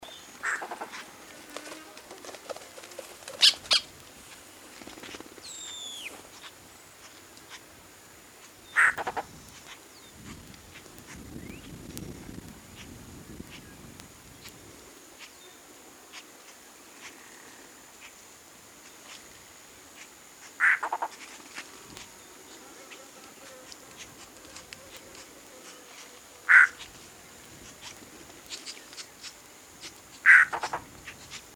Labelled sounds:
Bicolored Wren (Campylorhynchus griseus)
- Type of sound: call
- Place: Roraima. RR-202, 180km N of Boa Vista, Brazil
- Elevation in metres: 110
- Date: 2001-07-14 15:10
- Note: Dense bushy vegetation along an igarapé running through open savanna 12km west of Contão - four birds foraging c.2m above ground - the quiet calls throughout are probably also C. griseus, as well as the "chuckles"